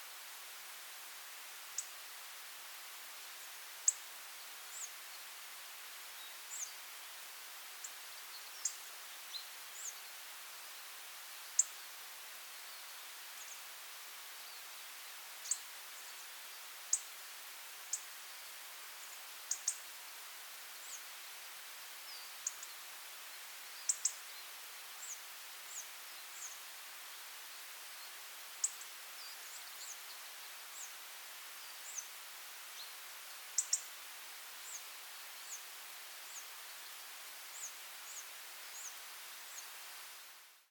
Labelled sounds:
Hawfinch (Coccothraustes coccothraustes)